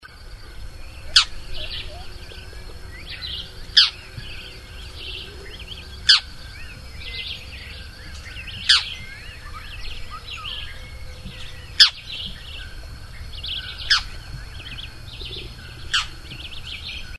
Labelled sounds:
Canebrake Groundcreeper (Clibanornis dendrocolaptoides)
- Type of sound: call
- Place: Mt. Anhangava, SE of Quatro Barras, Parana, Brazil
- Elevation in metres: 1015
- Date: 1998-12-14 07:48
- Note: the sneeze call